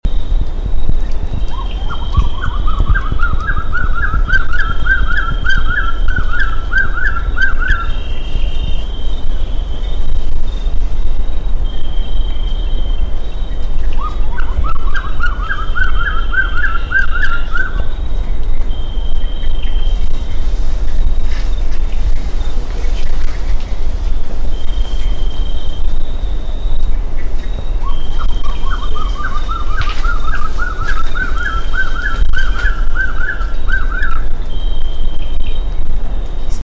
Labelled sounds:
Lyre-tailed Nightjar (Uropsalis lyra)
- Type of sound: song
- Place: Peru Manu road between Pillahuata and San Pedro, Cusco, Peru
- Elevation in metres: 1600
- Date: 2008-09-16 18:00